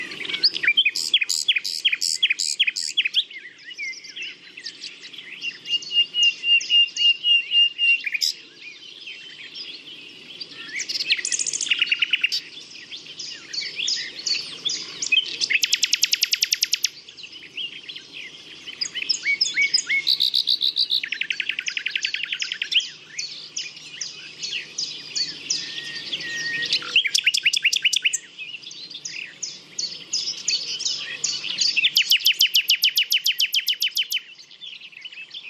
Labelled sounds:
Common Nightingale (Luscinia megarhynchos)
- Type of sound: song
- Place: Arrondissement de Reims (near Val-de-Vesle), Marne, Grand Est, France
- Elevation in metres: 90
- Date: 2022-05-22 10:30